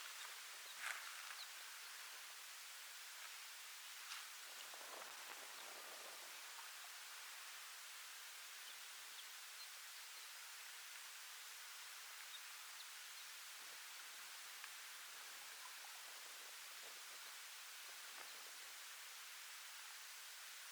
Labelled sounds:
Grey Thrasher (Toxostoma cinereum)
- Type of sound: song